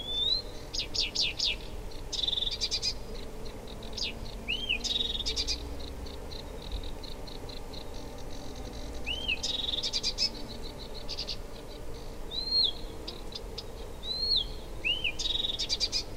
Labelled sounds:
Blyth's Reed Warbler (Acrocephalus dumetorum)